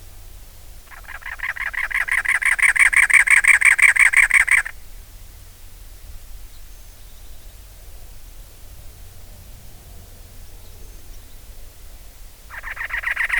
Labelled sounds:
Cactus Wren (Campylorhynchus brunneicapillus)